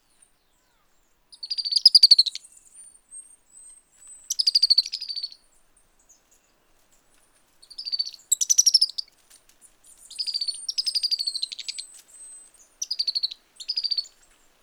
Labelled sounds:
Marcapata Spinetail (Cranioleuca marcapatae)
- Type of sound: song